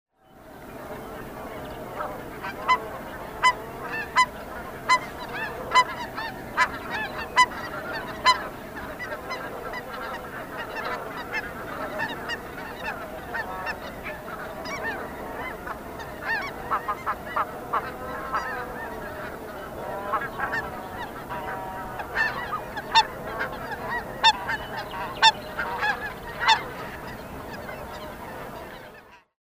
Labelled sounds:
Ross's Goose (Anser rossii)
- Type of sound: call
- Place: Vendel Road, Salton Sea NWR, Brawley, Imperial County, California, United States
- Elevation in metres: -70
- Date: 2018-01-18 13:28
- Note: 200 in field